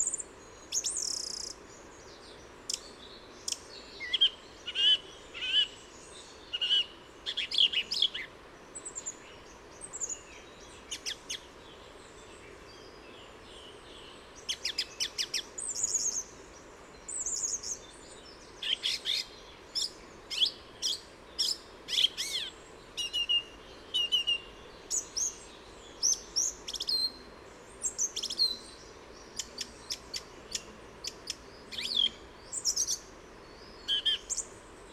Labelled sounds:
Song Thrush (Turdus philomelos)
- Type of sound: Song at dusk